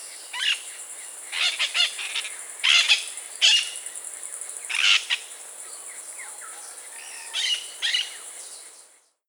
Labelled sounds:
Scarlet-fronted Parakeet (Psittacara wagleri)
- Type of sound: flight call
- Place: Mana Dulce, Cundinamarca, Colombia
- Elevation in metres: 380
- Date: 2020-04-12 16:00